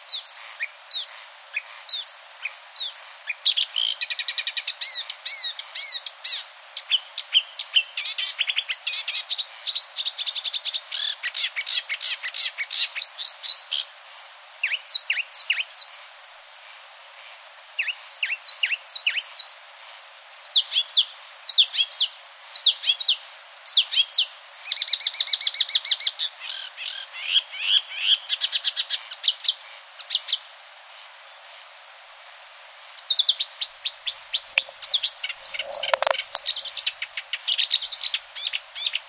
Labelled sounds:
Marsh Warbler (Acrocephalus palustris)